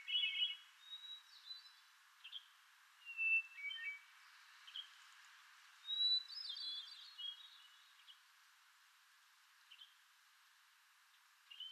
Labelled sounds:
Hermit Thrush (Catharus guttatus)